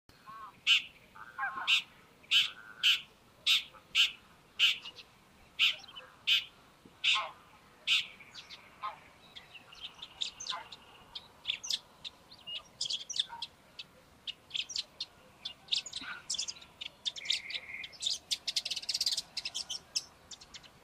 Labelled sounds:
Red-backed Shrike (Lanius collurio)
- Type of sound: call, song
- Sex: male
- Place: Oder-Spree (near Storkow (Mark)), Brandenburg, Germany
- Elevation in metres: 30
- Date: 2015-05-16 05:40